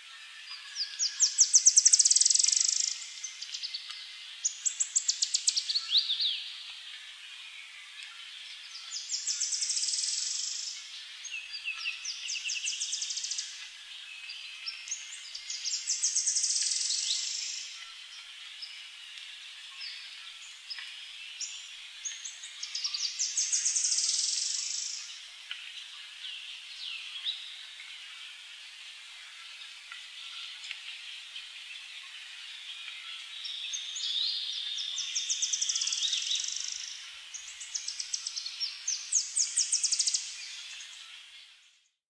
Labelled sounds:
Chestnut-shouldered Antwren (Euchrepomis humeralis)
- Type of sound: song